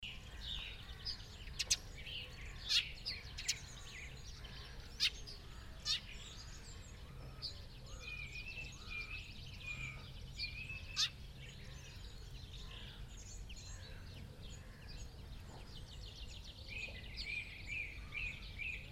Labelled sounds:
Eurasian Tree Sparrow (Passer montanus)
- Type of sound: call
- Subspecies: montanus
- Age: adult
- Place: Ryedale District (near Helperthorpe), North Yorkshire, England, United Kingdom
- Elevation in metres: 80
- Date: 2020-03-07 06:29
- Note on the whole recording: Tree sparrow call ... DPA 4060s to Zoom H5 ... not filtered ... background noise ... lav mics clipped to twigs ... taken from extended recording